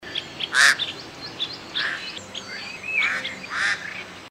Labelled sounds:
Pied Crow (Corvus albus)
- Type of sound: call
- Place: Nyasoso, Cameroon
- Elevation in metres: 1100
- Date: 2012-03-31